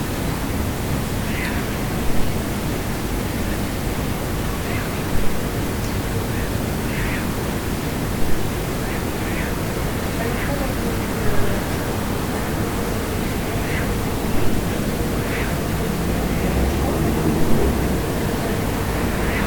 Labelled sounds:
Caspian Tern (Hydroprogne caspia)
- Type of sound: flight call, nocturnal flight call
- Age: adult, juvenile
- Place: Amersfoort, Amersfoort, Utrecht, Netherlands
- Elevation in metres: 10
- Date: 2021-09-13 00:15
- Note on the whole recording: Night recording in garden. Around sec. 0:35 I hear the call of a juvenile